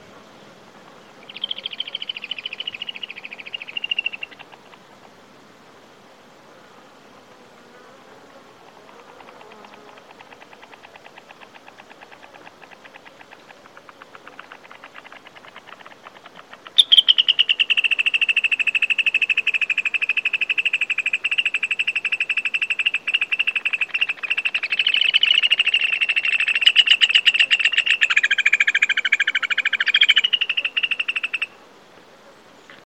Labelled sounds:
Krattrikse (Laterallus viridis)
- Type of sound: Song